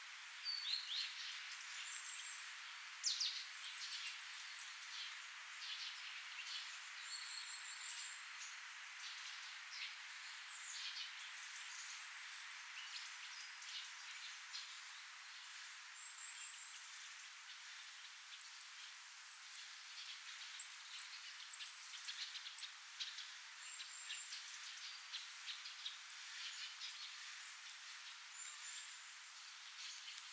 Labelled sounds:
Goldcrest (Regulus regulus)
- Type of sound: call